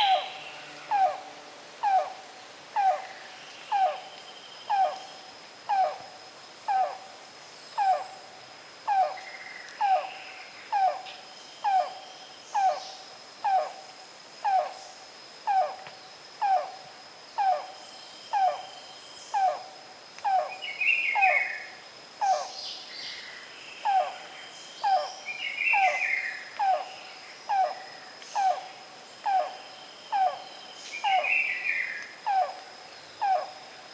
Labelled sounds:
Pearly-breasted Cuckoo (Coccyzus euleri)